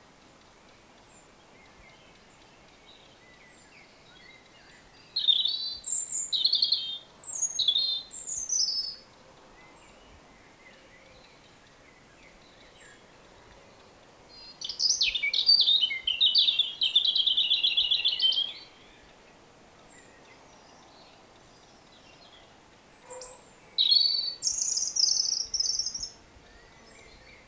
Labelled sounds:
European Robin (Erithacus rubecula)
- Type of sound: song